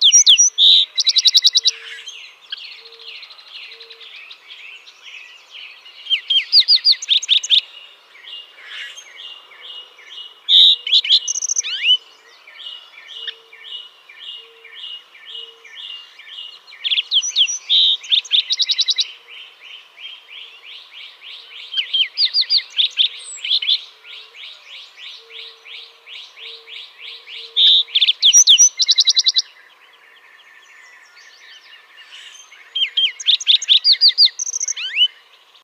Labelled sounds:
Lark Sparrow (Chondestes grammacus)